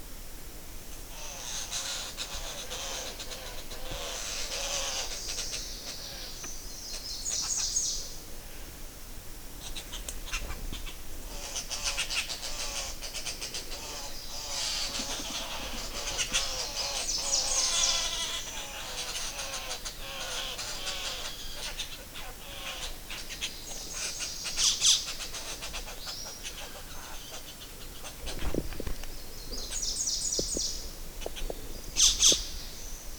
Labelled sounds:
Tufted Jay (Cyanocorax dickeyi)
- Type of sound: call